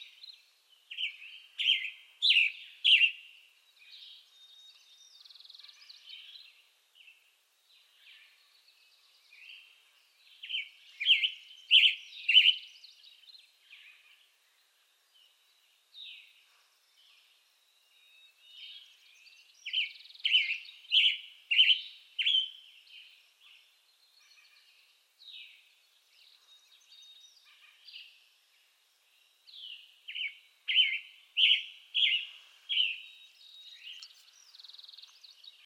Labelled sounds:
Western Tanager (Piranga ludoviciana)
- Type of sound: dawn song